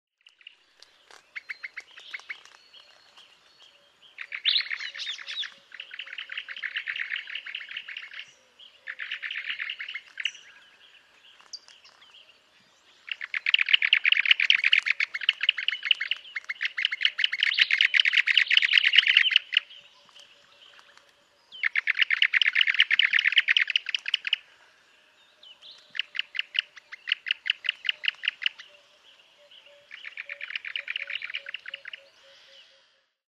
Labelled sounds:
Rudd's Apalis (Apalis ruddi)
- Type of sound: song
- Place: Mkhuze Game Reserve, Kwazulu-Natal, South Africa
- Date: 2014-11-04 08:00